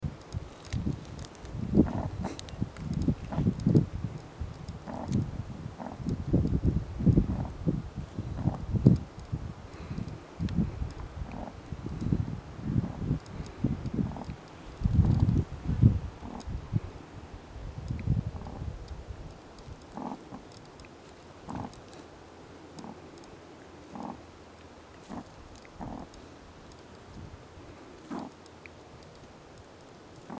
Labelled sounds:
Dusky Grouse (Dendragapus obscurus)
- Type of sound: call
- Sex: female
- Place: Little Cottonwood Canyon- Cardiff Pass, United States
- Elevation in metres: 2800
- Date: 2013-06-29 17:30
- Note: Calls from a mother bird after we flushed her and her babies. She stayed near us until we left